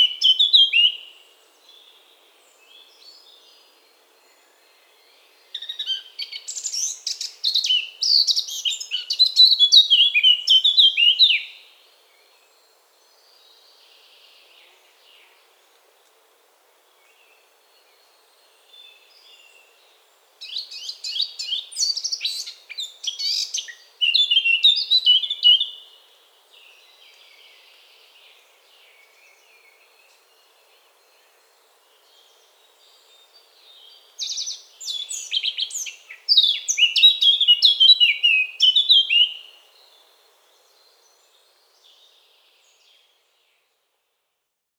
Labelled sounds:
Eurasian Blackcap (Sylvia atricapilla)
- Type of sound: song